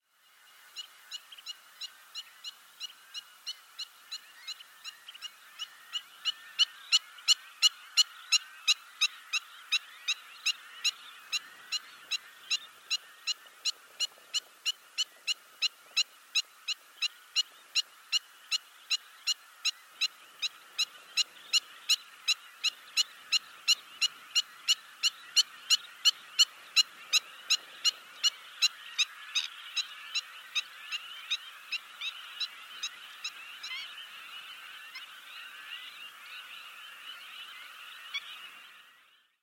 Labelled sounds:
Black-winged Stilt (Himantopus himantopus)
- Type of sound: alarm call
- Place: Tangshan, Hebei, China
- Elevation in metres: 0
- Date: 2013-05-30 19:00